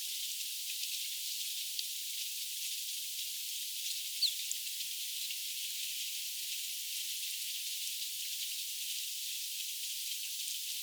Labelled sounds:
Black Siskin (Spinus atratus)